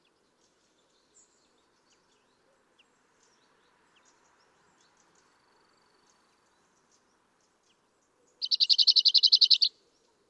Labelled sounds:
Cirl Bunting (Emberiza cirlus)
- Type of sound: song